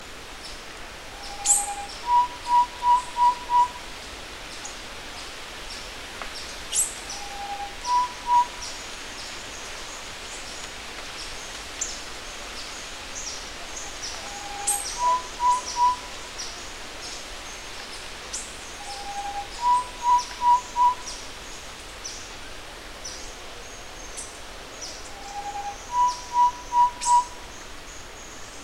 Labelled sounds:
Rufous-and-white Wren (Thryophilus rufalbus)
- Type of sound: song
- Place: Cerro de Paja, Carabobo, Venezuela
- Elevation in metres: 1200
- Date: 2002-08-09 09:00
- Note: ID certainty 100%. (Archiv. tape 160 side A track 10 seq. A)